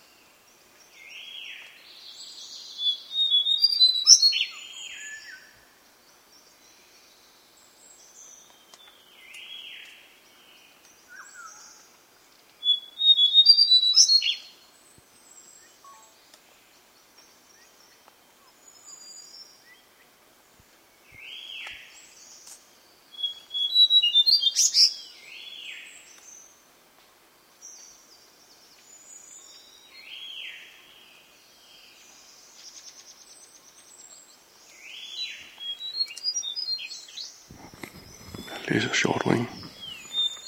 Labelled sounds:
Lesser Shortwing (Brachypteryx leucophris)
- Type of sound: song